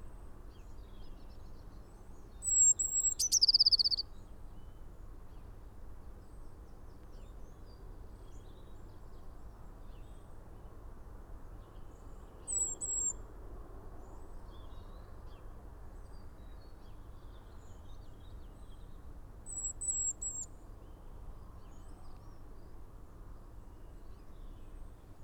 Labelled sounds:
Eurasian Blue Tit (Cyanistes caeruleus)